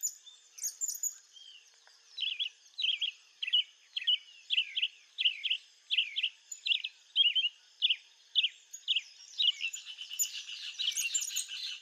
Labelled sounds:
Black-billed Thrush (Turdus ignobilis)
- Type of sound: song